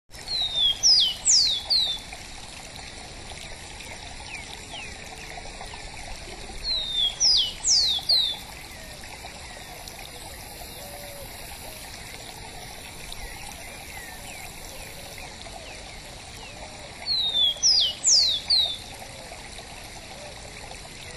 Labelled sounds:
Rufous-collared Sparrow (Zonotrichia capensis)
- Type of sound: song
- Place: Departamento de Salto - Río Arapey Chico- Pueblo Las Flores, Uruguay
- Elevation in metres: 90
- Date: 2017-11-26 09:00